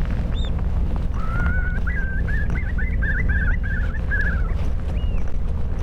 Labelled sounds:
Eurasian Curlew (Numenius arquata)
- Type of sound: song
- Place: Nummer Een, Nummer Een (near Hoofdplaat), Sluis, Zeeland, Netherlands
- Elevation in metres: 0
- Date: 2023-01-28 10:00